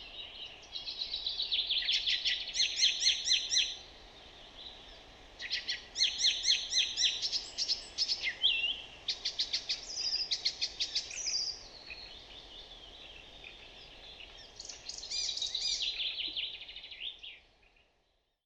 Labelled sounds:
Icterine Warbler (Hippolais icterina)
- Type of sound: song